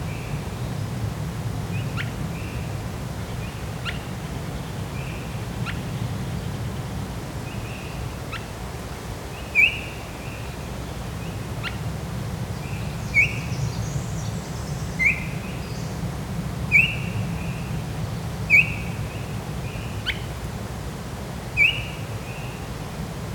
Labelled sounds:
Swainson's Thrush (Catharus ustulatus)